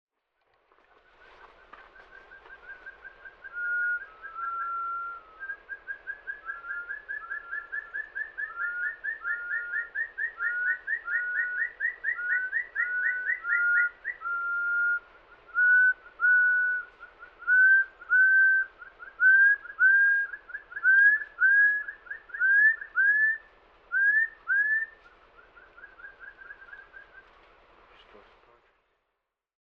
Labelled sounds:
Rufous-throated Partridge (Arborophila rufogularis)
- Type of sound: song
- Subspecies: tickelli
- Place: Tambon Khlong Nam Lai, Amphoe Khlong Lan, Chang Wat Kamphaeng Phet, Thailand
- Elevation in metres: 1300
- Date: 2016-02-19 18:30